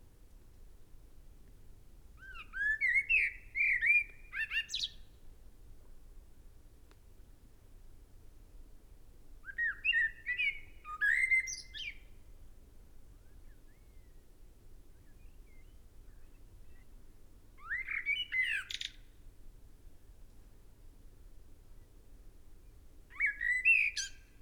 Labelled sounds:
Common Blackbird (Turdus merula)
- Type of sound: song
- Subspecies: merula
- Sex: male
- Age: adult
- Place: Ryedale District (near Helperthorpe), North Yorkshire, England, United Kingdom
- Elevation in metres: 80
- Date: 2020-04-09 05:56